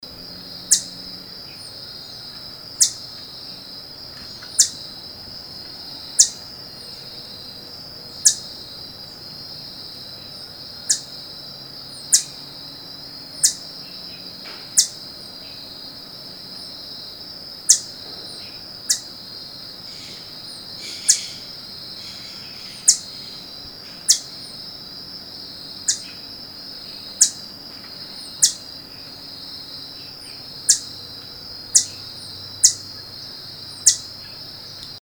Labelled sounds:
Green Honeycreeper (Chlorophanes spiza)
- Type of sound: call
- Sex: female
- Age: adult
- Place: RPPN Serra Bonita, Camacan-BA, Bahia, Brazil
- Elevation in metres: 800
- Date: 2017-05-10 06:30